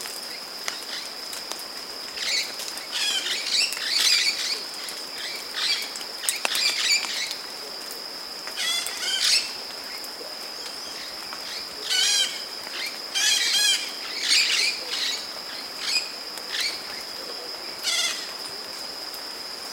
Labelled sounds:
Red-billed Parrot (Pionus sordidus)